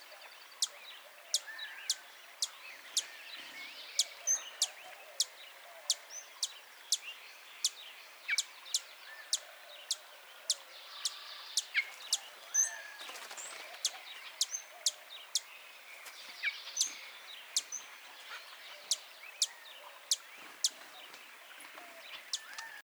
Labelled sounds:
Broad-tailed Hummingbird (Selasphorus platycercus)
- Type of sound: call